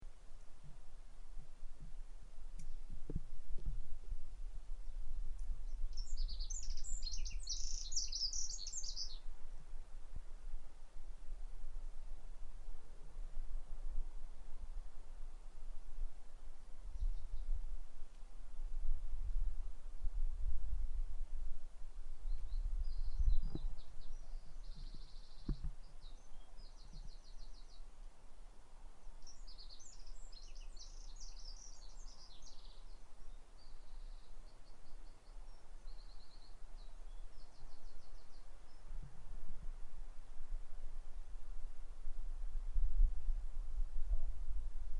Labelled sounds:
Eurasian Wren (Troglodytes troglodytes)
- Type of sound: song
- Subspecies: juniperi
- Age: adult
- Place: Wadi al-Kuf, Jabal al Akhdar District, Libya
- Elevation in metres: 310
- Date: 2010-05-05 11:27